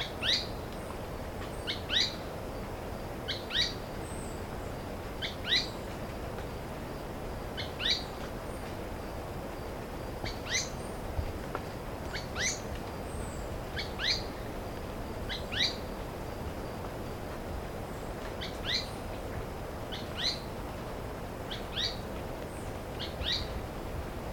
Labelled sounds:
Azara's Spinetail (Synallaxis azarae)